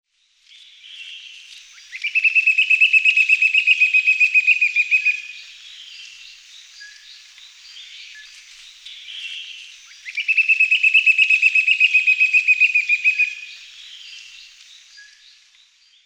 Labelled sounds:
Large Woodshrike (Tephrodornis virgatus)
- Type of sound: song
- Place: Digboi, Assam, India
- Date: 2007-04-04